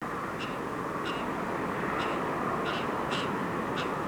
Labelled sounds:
Western Cattle Egret (Bubulcus ibis)
- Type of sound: nocturnal flight call
- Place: Belz, Morbihan, Bretagne, France
- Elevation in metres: 10
- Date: 2021-10-08 07:00